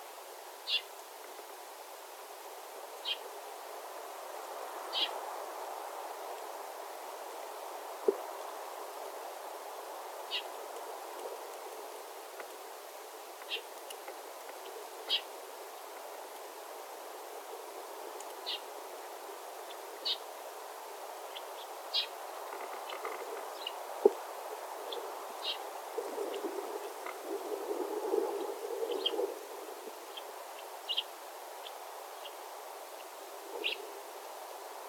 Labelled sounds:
Eurasian Tree Sparrow (Passer montanus)